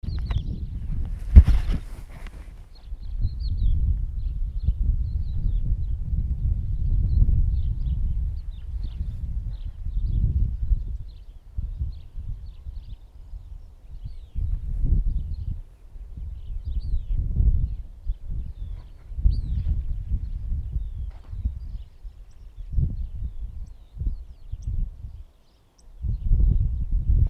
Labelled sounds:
Crested Lark (Galerida cristata)
- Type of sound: song
- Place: Gmina Jutrosin (near Bartoszewice), rawicki, wielkopolskie, Poland
- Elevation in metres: 120
- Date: 2019-05-04 08:30